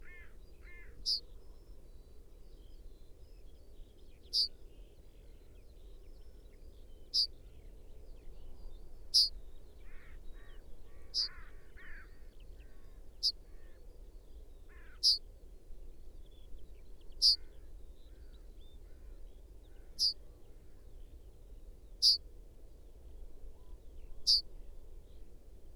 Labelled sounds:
Yellowhammer (Emberiza citrinella)
- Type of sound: call
- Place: Ryedale District (near West Lutton), North Yorkshire, England, United Kingdom
- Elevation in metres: 90
- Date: 2015-04-27 07:49